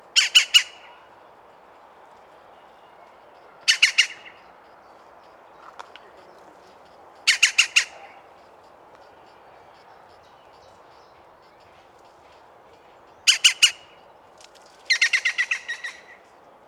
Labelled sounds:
European Green Woodpecker (Picus viridis)
- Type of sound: call, flight call
- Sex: female
- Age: adult
- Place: Alter Flugplatz in Frankfurt-Bonames (near Frankfurt am Main), Darmstadt, Hessen, Germany
- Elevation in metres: 100
- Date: 2020-06-21 14:30